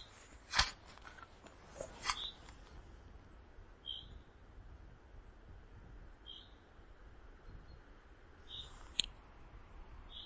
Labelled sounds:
Common Chaffinch (Fringilla coelebs)